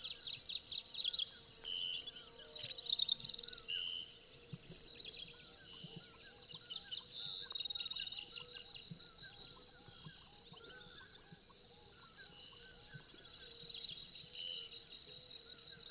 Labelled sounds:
Common Poorwill (Phalaenoptilus nuttallii)